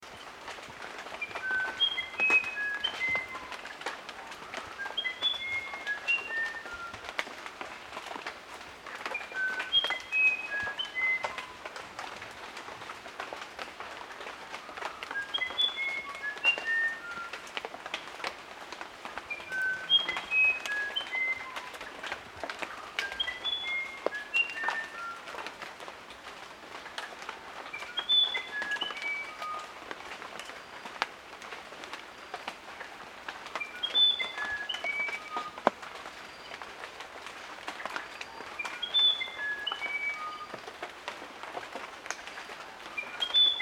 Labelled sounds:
Musician Wren (Cyphorhinus arada)
- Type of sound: song
- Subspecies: arada
- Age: adult
- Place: Uiramutã, State of Roraima, Brazil
- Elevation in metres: 1600
- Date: 2019-12-17 07:00